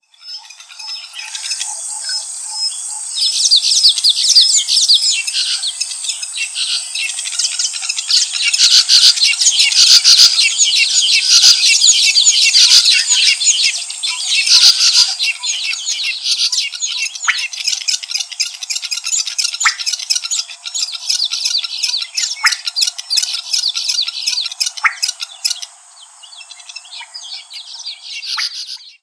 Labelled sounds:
Eastern Golden Weaver (Ploceus subaureus)
- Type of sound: call
- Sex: male
- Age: adult
- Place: uMhlathuze Local Municipality (near Richards Bay), (South) Uthungulu DC, KwaZulu-Natal, South Africa
- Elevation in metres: 30
- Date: 2021-02-07 07:00
- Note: Building nest in reeds above water